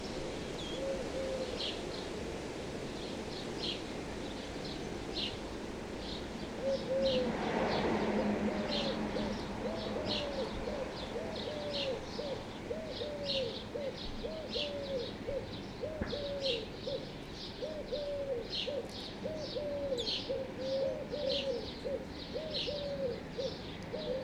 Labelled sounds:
Wood Warbler (Phylloscopus sibilatrix)
- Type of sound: call, song
- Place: Arles, Bouches-du-Rhône, Provence-Alpes-Côte d'Azur, France
- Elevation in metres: 0
- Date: 2019-04-26 16:53
- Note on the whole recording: Odd song, reminiscent of Phylloscopus bonelli, heard 07:41 and 03:50.7 What the high pitched calls (7kHz) heard 04:32 and 04:02 are, I cannot tell The call, heard from the beginning of the recording and onwards is clearly that of Phylloscopus sibilatrix. The bird was visually identified as Phylloscopus sibilatrix with yellow throat and white belly